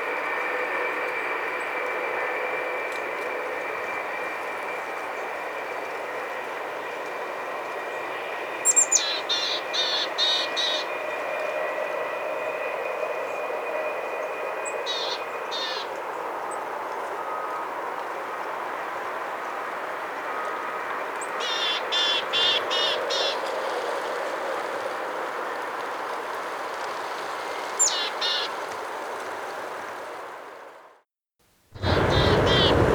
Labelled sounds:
Willow Tit (Poecile montanus)